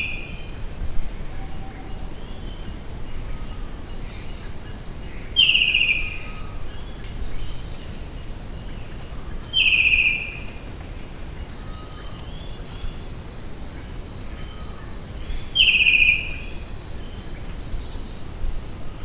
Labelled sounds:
White-breasted Wood Wren (Henicorhina leucosticta)
- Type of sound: subsong